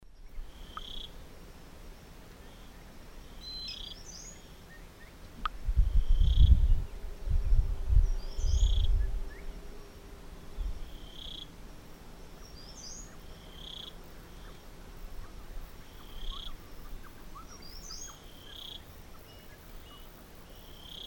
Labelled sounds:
Northern Beardless Tyrannulet (Camptostoma imberbe)
- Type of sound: call
- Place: Masicarán Dry Forest Reserve, Zamorano, Honduras
- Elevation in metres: 850
- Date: 2014-07-06 06:30
- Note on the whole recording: Habitat is dry thorn scrub